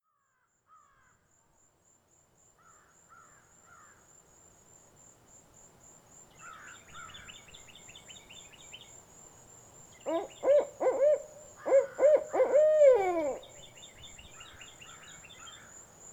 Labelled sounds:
Barred Owl (Strix varia)
- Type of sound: call
- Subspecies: georgica
- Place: Skidaway Island, Chatham County, GA USA, United States
- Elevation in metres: 4
- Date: 2016-09-03 18:00
- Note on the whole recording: The owl was sitting fairly well hidden in a Live Oak tree in a small grove nest to a gold\f course. This is likely a resident in this neighborhood, one that attempted to nest nearby b this location. It is regularly heard in a n are about 500 meters in diameter. The recording is untouched; the cadence of vocalizations is intact. The recording was made with a Sound Devices 722 and a Sennheiser ME66 in a Rode Blimp